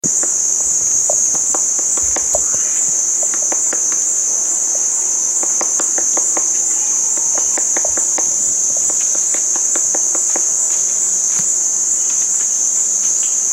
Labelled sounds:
Black-and-buff Woodpecker (Meiglyptes jugularis)
- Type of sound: call
- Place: Khao Yai National Park, North Eastern Thailand, Thailand
- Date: 2001-01-02